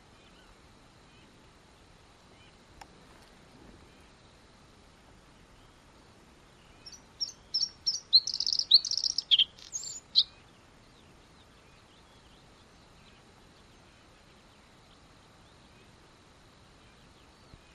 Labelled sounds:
Bluethroat (Luscinia svecica)
- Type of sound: song